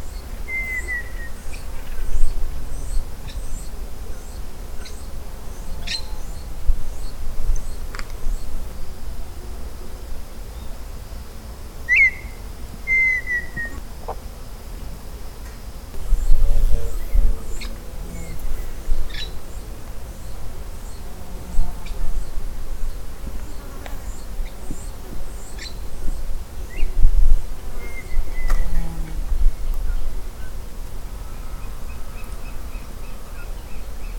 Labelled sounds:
Red-winged Tinamou (Rhynchotus rufescens)
- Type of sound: song